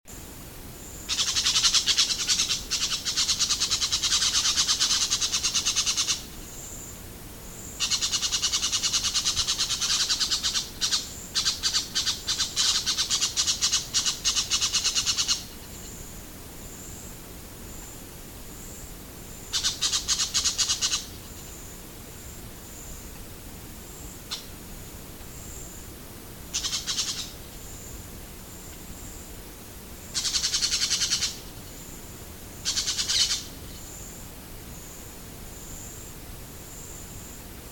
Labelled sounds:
Orange-chinned Parakeet (Brotogeris jugularis)
- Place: PNN Tayrona, sectores Cañaveral y Arrecifes, Colombia
- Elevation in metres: 155
- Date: 1996-01-09